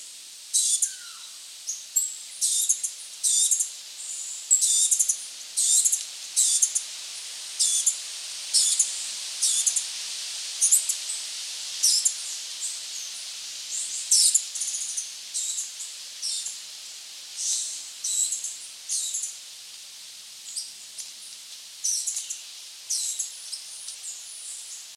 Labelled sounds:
Red-necked Tanager (Tangara cyanocephala)